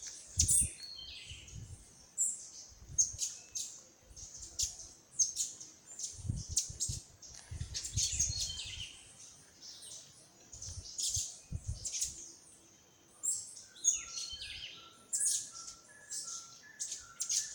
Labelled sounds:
Tawny-crested Tanager (Tachyphonus delatrii)
- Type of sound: song
- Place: El Valle de Antón, Coclé Province, Panama
- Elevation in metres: 600
- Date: 2021-06-05 10:15